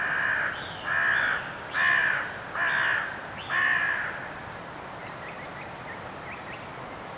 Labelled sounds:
Carrion Crow (Corvus corone)
- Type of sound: call
- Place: Galez, Hautes-Pyrénées, Occitanie, France
- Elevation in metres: 460
- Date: 2021-02-06 08:12